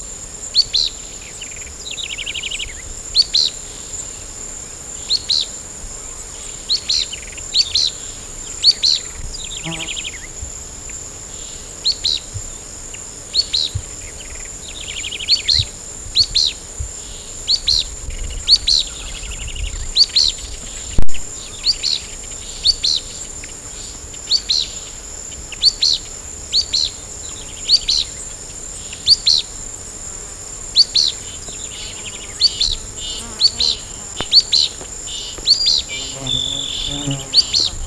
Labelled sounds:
Pale-breasted Spinetail (Synallaxis albescens)
- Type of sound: call
- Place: Noel Kempff Mercado National Park, Flor de Oro, Bolivia
- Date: 2002-12-04 06:40
- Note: Perch height 2 m. Distance to mike: 20 m. series of calls by a pair. Habitat: Grassland. Ref: NKM13A18